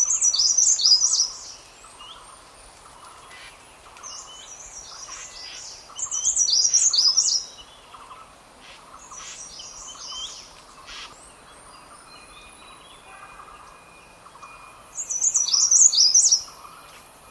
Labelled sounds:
Kloss's Leaf Warbler (Phylloscopus ogilviegranti)
- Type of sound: song